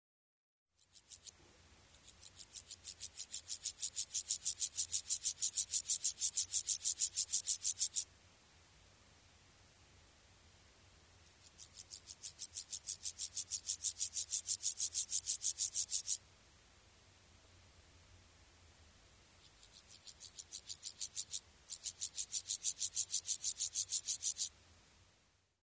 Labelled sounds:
Heath Grasshopper (Chorthippus vagans)
- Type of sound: song
- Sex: male
- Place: Groesbeek, Groesbeek, Gelderland, Netherlands
- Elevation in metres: 40
- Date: 1993-07-03 14:00